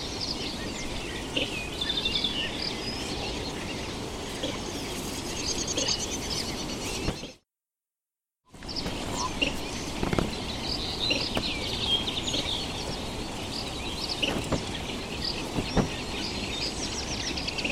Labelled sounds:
Water Rail (Rallus aquaticus)